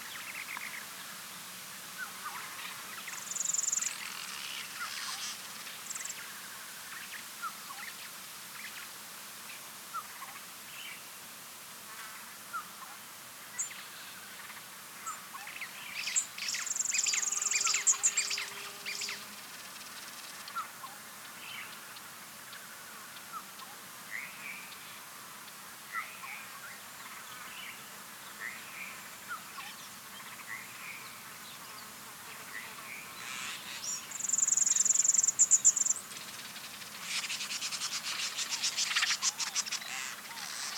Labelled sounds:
Fire-fronted Bishop (Euplectes diadematus)
- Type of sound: song